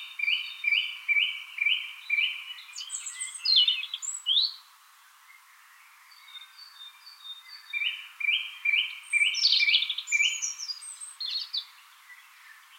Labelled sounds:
Song Thrush (Turdus philomelos)
- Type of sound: song